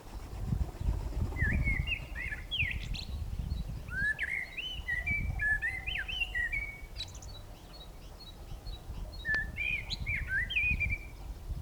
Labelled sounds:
Common Blackbird (Turdus merula)
- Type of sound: song